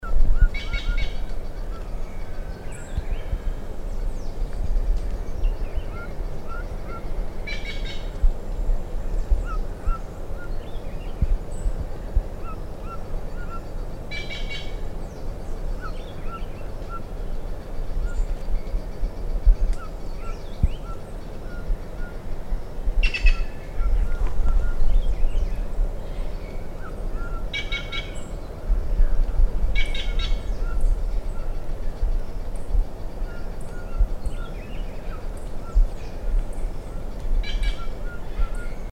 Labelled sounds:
Plush-crested Jay (Cyanocorax chrysops)
- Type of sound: call
- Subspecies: insperatus
- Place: Pousada Rio Azul, PA, Brazil
- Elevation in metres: 240
- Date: 2007-08-05 06:50